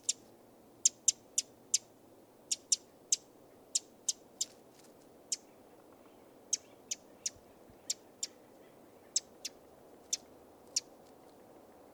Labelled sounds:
Pacific Wren (Troglodytes pacificus)
- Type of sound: call